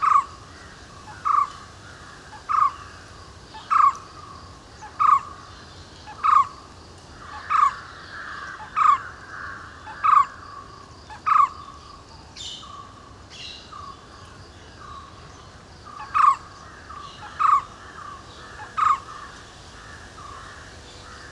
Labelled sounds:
White-cheeked Barbet (Psilopogon viridis)
- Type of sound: song